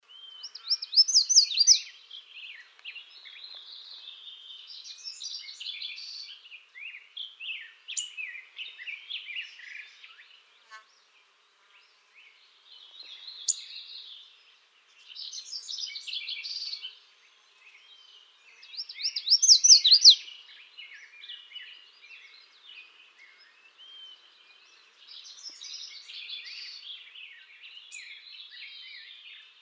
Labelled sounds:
Red-faced Warbler (Cardellina rubrifrons)
- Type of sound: song
- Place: Twilight Campground, Pinaleno Mountains, Graham County, Arizona, United States
- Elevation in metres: 2300
- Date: 2016-05-20 06:10
- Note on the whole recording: singing at medium height while foraging; Individual No 5 recorded today